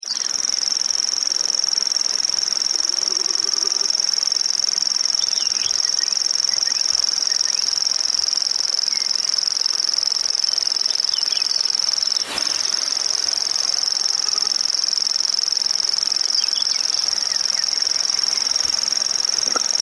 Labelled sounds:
Common Grasshopper Warbler (Locustella naevia)
- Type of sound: song
- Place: Byrkjelandsvatnet, Radoey, Hordaland, Norway
- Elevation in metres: 30
- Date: 2011-04-25 04:30